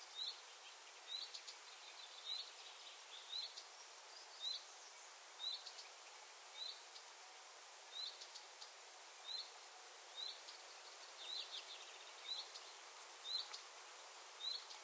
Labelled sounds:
Common Redstart (Phoenicurus phoenicurus)